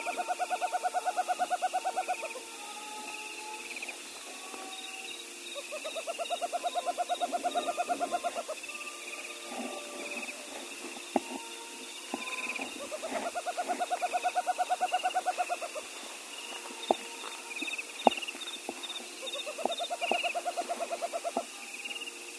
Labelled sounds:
Koepcke's Screech Owl (Megascops koepckeae)
- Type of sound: song